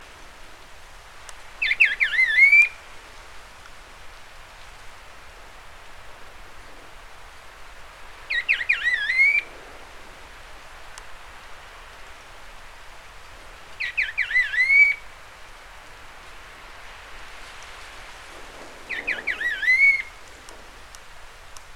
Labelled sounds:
Rufous-browed Peppershrike (Cyclarhis gujanensis)
- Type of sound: song
- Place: Mostardas area, Rio Grande do Sul, Brazil
- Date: 2005-08-03 10:00
- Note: ID certainty 90%. (Archiv. tape 379 side B track 39 seq. A)